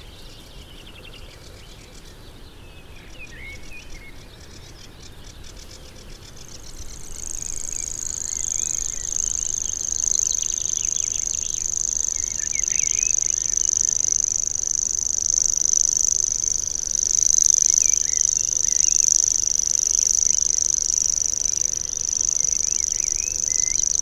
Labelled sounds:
Common Grasshopper Warbler (Locustella naevia)
- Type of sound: song